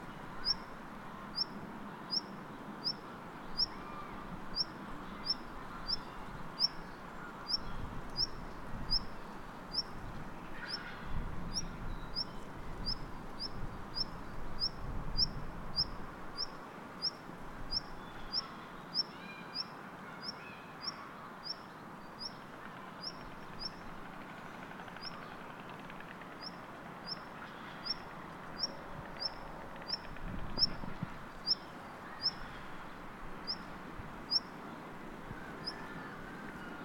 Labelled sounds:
Black Redstart (Phoenicurus ochruros)
- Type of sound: call
- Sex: male
- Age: adult
- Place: The Bird Area (near Mazères), Ariège, Occitanie, France
- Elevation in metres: 220
- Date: 2021-03-13 15:00
- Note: Recorded with a Sennheiser ME66 connected to a ZOOM H4n